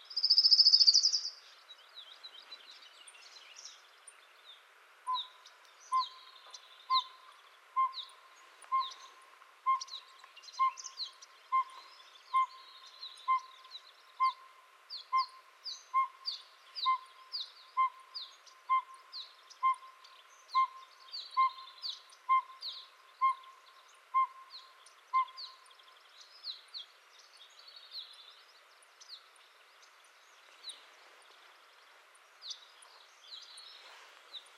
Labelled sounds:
Northern Pygmy Owl (Glaucidium californicum)
- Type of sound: song